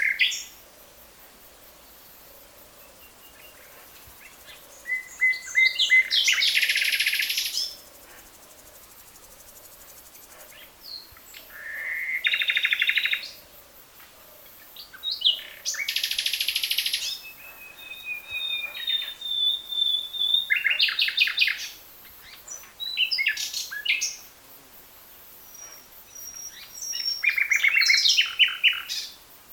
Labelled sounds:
Common Nightingale (Luscinia megarhynchos)
- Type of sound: song